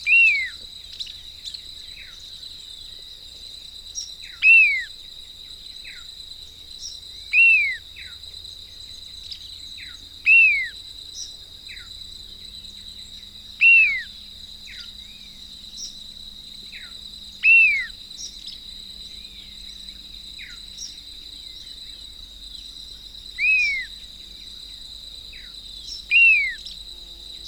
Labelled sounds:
Large Elaenia (Elaenia spectabilis)
- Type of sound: call